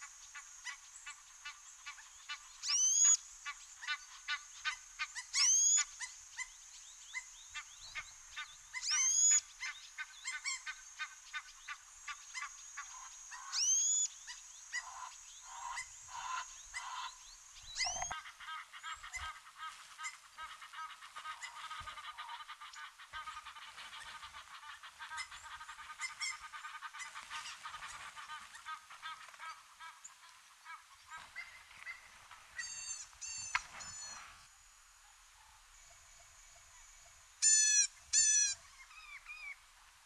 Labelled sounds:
Green-backed Camaroptera (Camaroptera brachyura)
- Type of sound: call
- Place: Ruaha National Park, Iringa, Tanzania
- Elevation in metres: 800
- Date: 2011-11-02 11:36